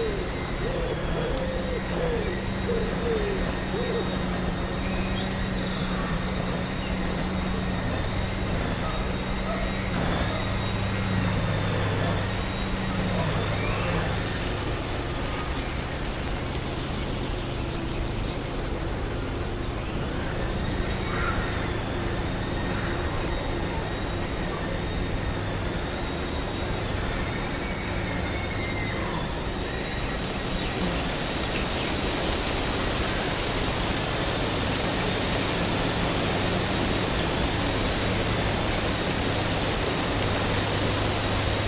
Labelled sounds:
Common Firecrest (Regulus ignicapilla)